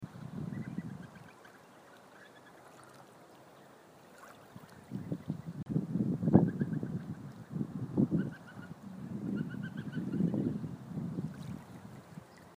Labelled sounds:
New Zealand Scaup (Aythya novaeseelandiae)
- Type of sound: call
- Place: Rotorua, Rotorua District, Bay Of Plenty, New Zealand
- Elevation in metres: 280
- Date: 2014-09-25 08:00
- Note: A small flock of birds swimming on Lake Rotorua